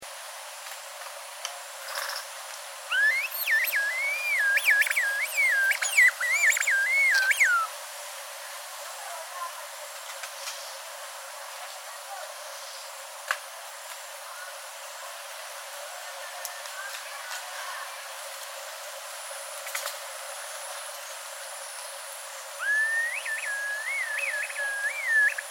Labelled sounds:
Grey-fronted Green Pigeon (Treron affinis)
- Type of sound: call, song
- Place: Goncoi, Aldona, Bardez, Goa, India
- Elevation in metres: 20
- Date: 2014-07-19 18:38